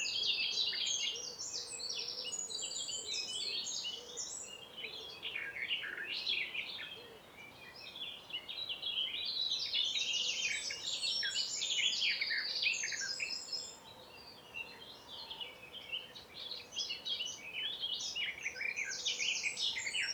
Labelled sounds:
Garden Warbler (Sylvia borin)
- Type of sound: song